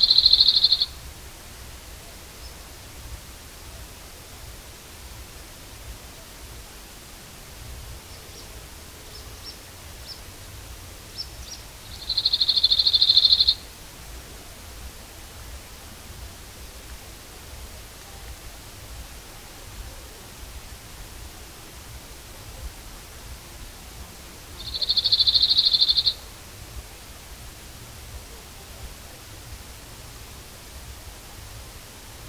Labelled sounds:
Cirl Bunting (Emberiza cirlus)
- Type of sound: song